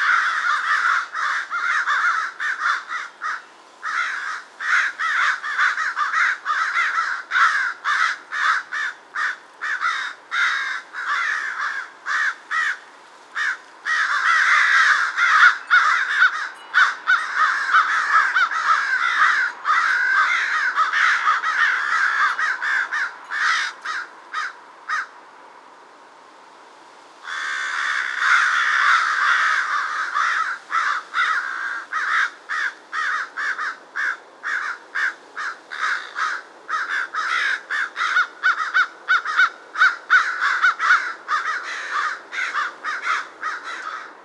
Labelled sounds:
American Crow (Corvus brachyrhynchos)
- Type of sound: call